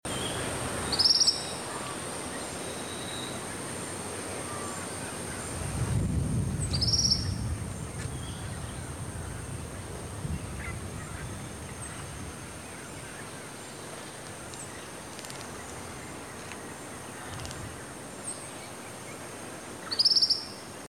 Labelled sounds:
Tropical Kingbird (Tyrannus melancholicus)
- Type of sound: dawn song
- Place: Canopy Tower, Panama
- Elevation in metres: 240
- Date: 2002-08-02